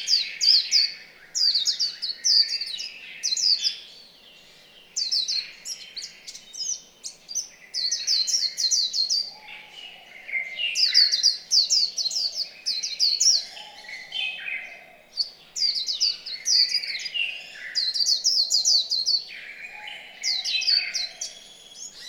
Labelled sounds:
Swinhoe's White-eye (Zosterops simplex)
- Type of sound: dawn song